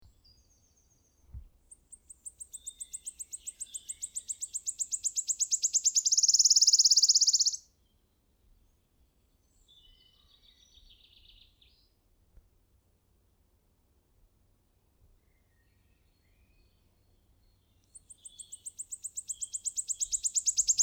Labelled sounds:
Wood Warbler (Phylloscopus sibilatrix)
- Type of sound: song
- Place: Gooi area, near Hilversum, Netherlands
- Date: 2009-05-14 10:00